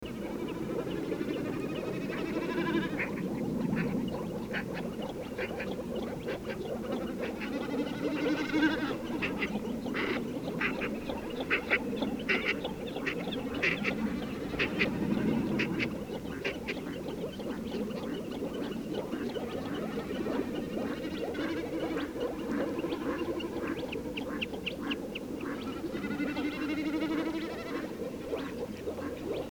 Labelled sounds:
Northern Shoveler (Spatula clypeata)
- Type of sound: display
- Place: Ryholm, Västergötland, Sweden
- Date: 2012-04-23 21:38
- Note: One pair display in flight